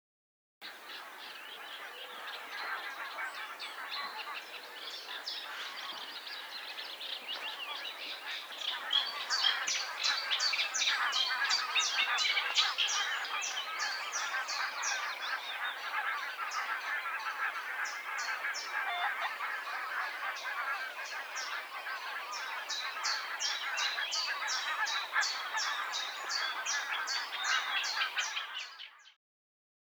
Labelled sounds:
Barnacle Goose (Branta leucopsis)
- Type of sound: flight call, flight calls while migrating
- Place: Greune Stee, Borkum, Leer (Ostfriesland), Niedersachsen, Germany
- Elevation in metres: 0
- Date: 2019-05-19 06:52
- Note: a big flock of Branta leucopsis passing the Greune Stee. When we came to Borkum May 14, there were thousands in the wetlands. Now they have begun to migrate to their breeding areas in the north